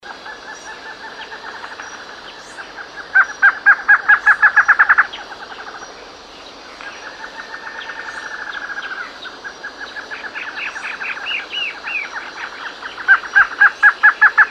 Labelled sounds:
Sooretama Slaty Antshrike (Thamnophilus ambiguus)
- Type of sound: call
- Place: APA de Grumari - RJ, Brazil
- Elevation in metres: 15
- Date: 2007-11-14 08:00